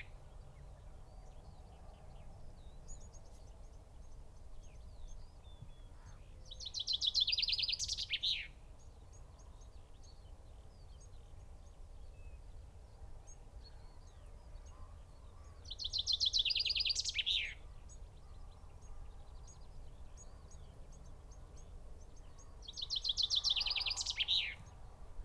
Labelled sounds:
Common Chaffinch (Fringilla coelebs)
- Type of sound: song